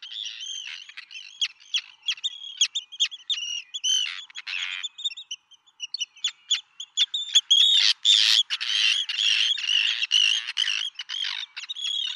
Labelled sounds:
Arctic Tern (Sterna paradisaea)
- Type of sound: call